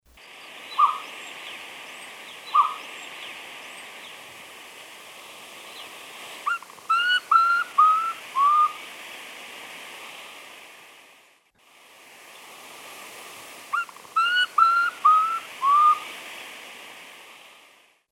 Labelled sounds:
Rufous-bellied Nighthawk (Lurocalis rufiventris)
- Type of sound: call, song
- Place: Napo: upper Cordillera de los Huacamayos, Ecuador
- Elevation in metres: 2150
- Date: 1997-01-09